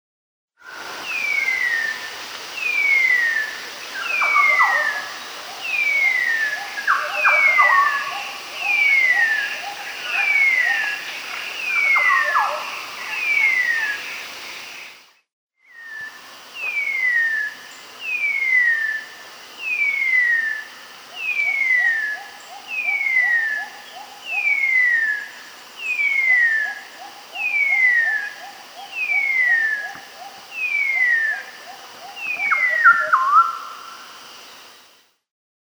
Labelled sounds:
Black Cicadabird (Edolisoma melas)
- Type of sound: song
- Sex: male
- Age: adult
- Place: Varirata NP picnic site, Kairuku-Hiri, Central Province, Papua New Guinea
- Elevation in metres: 750
- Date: 1993-09-27 12:40